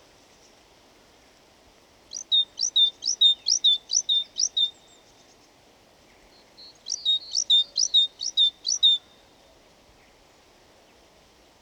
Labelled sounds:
Great Tit (Parus major)
- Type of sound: song